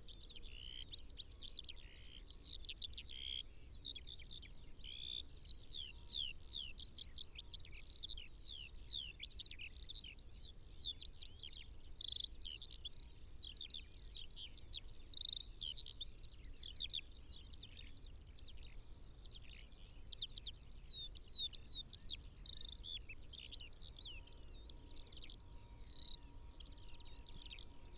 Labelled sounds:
Eurasian Skylark (Alauda arvensis)
- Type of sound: song